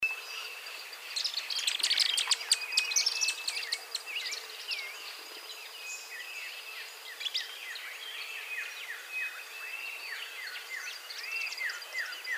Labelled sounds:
Short-tailed Swift (Chaetura brachyura)
- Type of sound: call
- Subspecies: ocypetes
- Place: Quebrada Frejolillo, Lambayeque, Peru
- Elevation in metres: 600
- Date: 2010-01-10 07:20
- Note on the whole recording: 'Tumbes Swift'